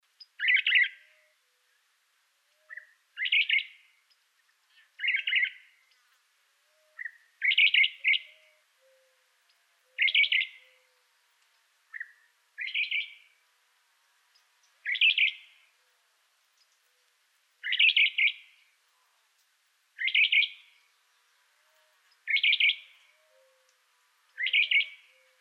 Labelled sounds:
Crissal Thrasher (Toxostoma crissale)
- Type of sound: call
- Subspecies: crissale
- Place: San Bernardino National Wildlife Refuge, Cochise County, Arizona, United States
- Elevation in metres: 1100
- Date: 2014-08-29 12:51
- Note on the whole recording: another bird calling a little off mic